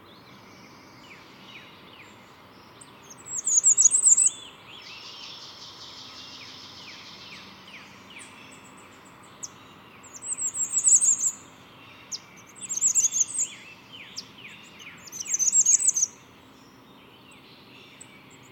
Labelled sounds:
Bay-breasted Warbler (Setophaga castanea)
- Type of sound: song